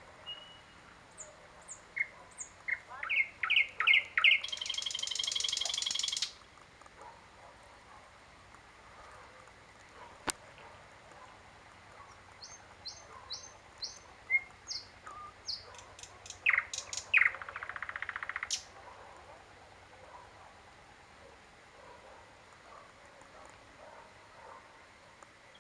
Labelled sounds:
Thrush Nightingale (Luscinia luscinia)
- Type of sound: song